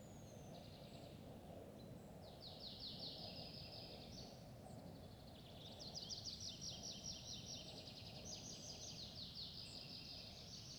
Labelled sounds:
Tree Pipit (Anthus trivialis)
- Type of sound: song